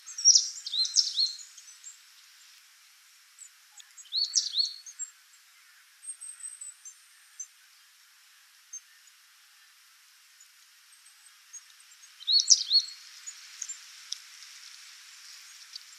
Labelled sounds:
Willow Tit (Poecile montanus)